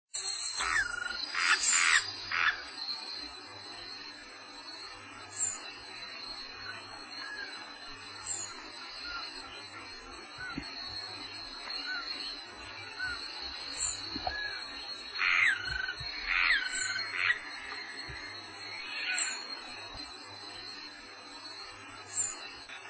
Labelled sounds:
Swainson's Flycatcher (Myiarchus swainsoni)
- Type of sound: call, song
- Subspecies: ferocior
- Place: Parque Provincial Moconá, San Pedro, Misiones, Argentina
- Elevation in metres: 320
- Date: 2007-01-15 06:00
- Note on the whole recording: Calls and songs of two flycatchers during a territorial dispute. Open clearing in secondary forest (with Cecropia) near a stream